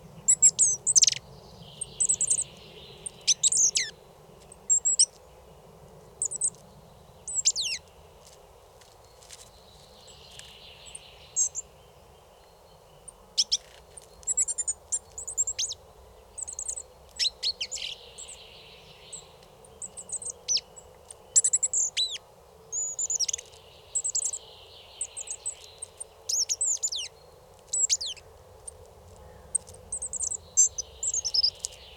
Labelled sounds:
Goldcrest (Regulus regulus)